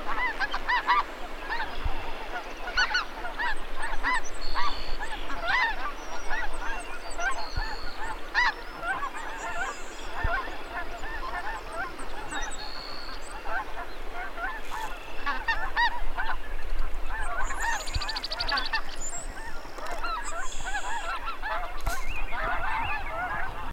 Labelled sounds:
Snow Goose (Anser caerulescens)
- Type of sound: flight call